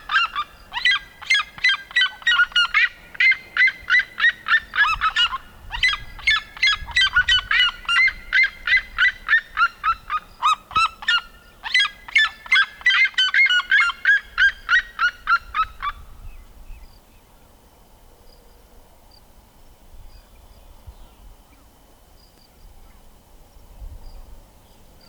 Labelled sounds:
Red-legged Seriema (Cariama cristata)